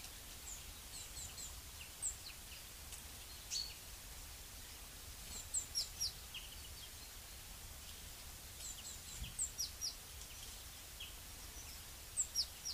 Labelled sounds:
Great Tit (Parus major)
- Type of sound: call